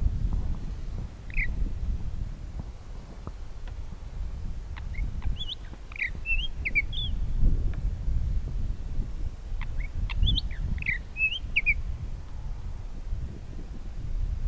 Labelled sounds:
Ant-eating Chat (Myrmecocichla formicivora)
- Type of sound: call